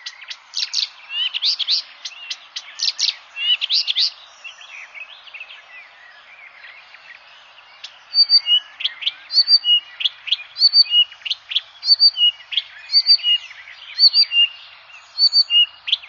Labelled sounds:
Blyth's Reed Warbler (Acrocephalus dumetorum)